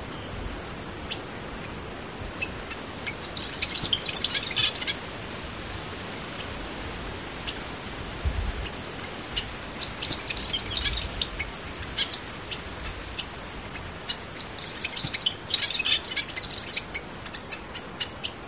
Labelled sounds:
Golden-rumped Euphonia (Chlorophonia cyanocephala)